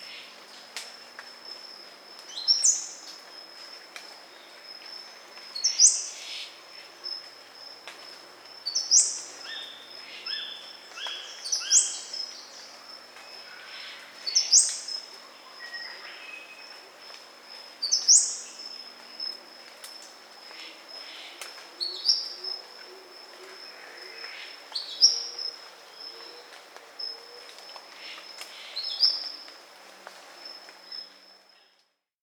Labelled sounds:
Mistletoebird (Dicaeum hirundinaceum)